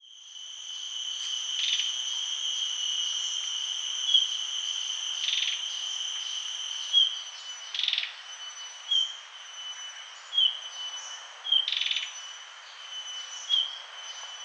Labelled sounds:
Yellow-rumped Flycatcher (Ficedula zanthopygia)
- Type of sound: call
- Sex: female
- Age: adult
- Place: Ketam Mangroves, Pulau Ubin, Singapore
- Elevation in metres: 10
- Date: 2021-01-27 11:30